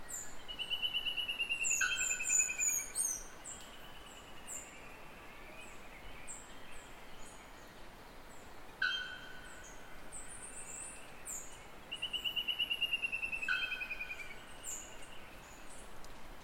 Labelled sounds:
Rufous-backed Antvireo (Dysithamnus xanthopterus)
- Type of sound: song
- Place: Serra dos Órgãos National Park - RJ, Brazil
- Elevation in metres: 1400
- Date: 2015-11-01 11:30